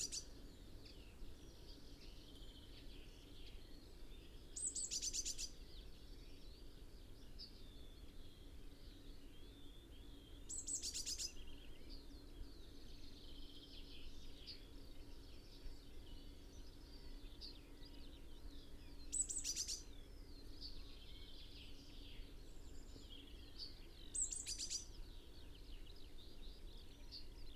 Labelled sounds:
Eurasian Blue Tit (Cyanistes caeruleus)
- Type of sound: call